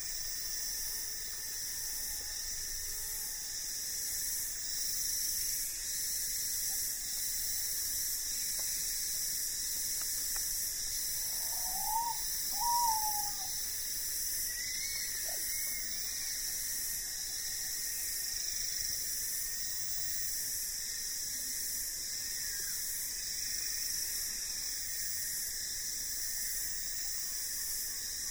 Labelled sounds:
Sula Pitta (Erythropitta dohertyi)
- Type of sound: song